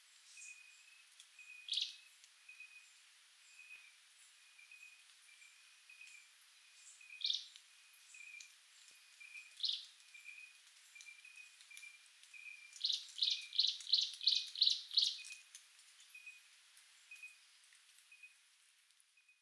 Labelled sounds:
Buff-throated Apalis (Apalis rufogularis)
- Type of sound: song